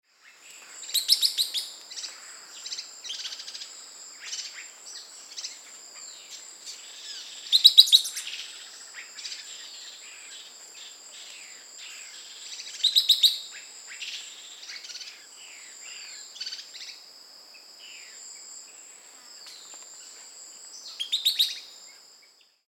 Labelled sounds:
Chestnut-rumped Woodcreeper (Xiphorhynchus pardalotus)
- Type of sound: call
- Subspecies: pardalotus
- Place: Reserve Naturelle des Nouragues, saut Parare, French Guiana
- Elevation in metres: 60
- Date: 2009-11-05